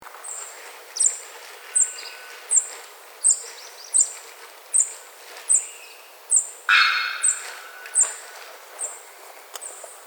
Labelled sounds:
Purple Honeycreeper (Cyanerpes caeruleus)
- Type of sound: call
- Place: La Escalera, Sierra de Lema, Bolívar, Venezuela
- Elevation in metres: 1400
- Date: 2008-07-09 13:30